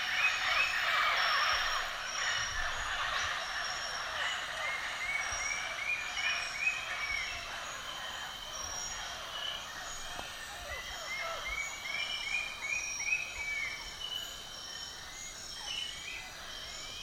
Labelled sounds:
Southern Mealy Amazon (Amazona farinosa)